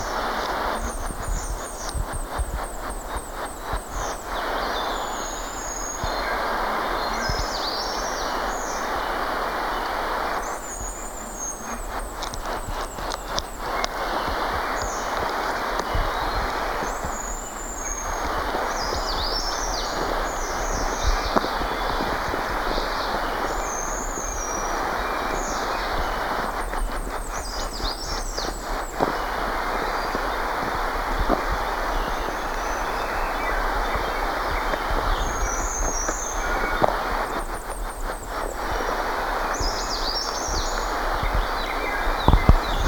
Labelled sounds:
Golden-rumped Flowerpecker (Dicaeum annae)
- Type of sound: song
- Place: Flores, Ruteng, Indonesia
- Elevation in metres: 1350
- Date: 1997-08-12